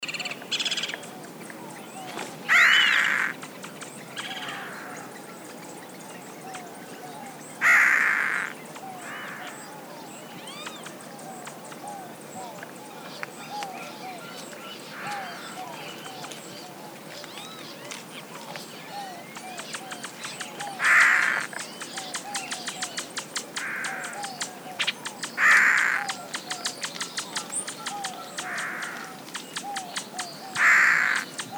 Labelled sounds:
Barred Antshrike (Thamnophilus doliatus)
- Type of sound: song
- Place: Choluteca, Choluteca, Departamento de Choluteca, Honduras
- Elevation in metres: 60
- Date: 2021-01-16 06:00
- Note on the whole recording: Recorded with a Sennheiser ME66/K6 and Olympus LS-P4. Rec Level: Medium